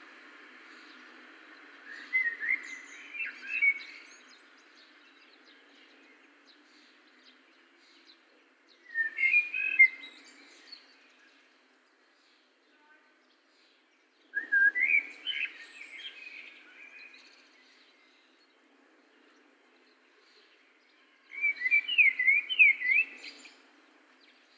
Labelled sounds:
Common Blackbird (Turdus merula)